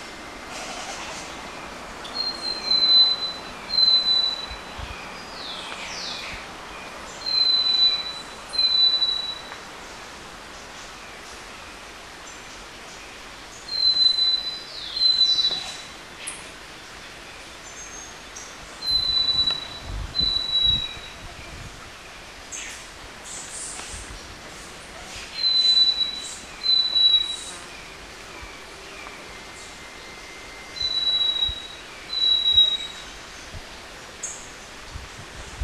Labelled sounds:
Southern Nightingale-Wren (Microcerculus marginatus)
- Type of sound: song